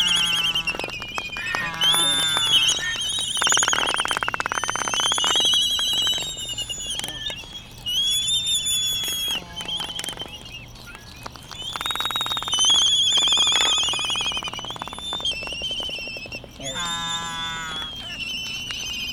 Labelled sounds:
Laysan Albatross (Phoebastria immutabilis)